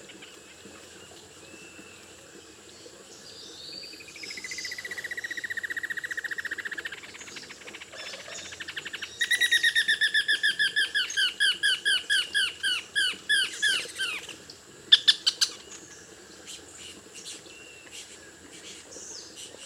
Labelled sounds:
Straight-billed Woodcreeper (Dendroplex picus)